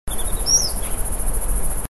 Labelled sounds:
Southern Scrub Flycatcher (Sublegatus modestus)
- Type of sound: call
- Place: Paraguay Laguna Capitan, Cuenca Upper Yacare Sur, Dpto Presidente Hayes, Paraguay
- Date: 2007-10-02